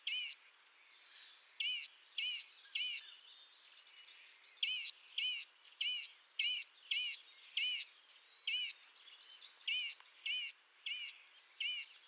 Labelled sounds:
Blue-grey Gnatcatcher (Polioptila caerulea)